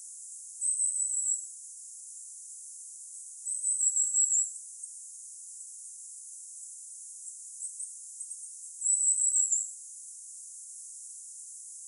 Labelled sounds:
Goldcrest (Regulus regulus)
- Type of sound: call